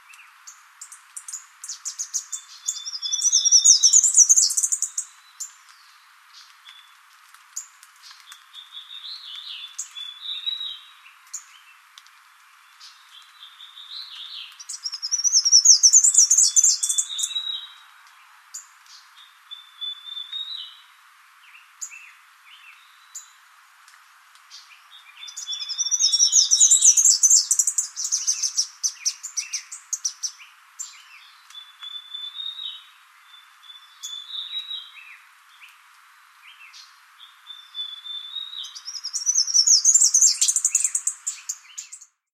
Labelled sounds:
Three-banded Warbler (Basileuterus trifasciatus)
- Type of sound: song
- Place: Rumi Wilco, Vilcabamba, Loja, Ecuador
- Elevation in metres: 1600
- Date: 2014-12-09 10:30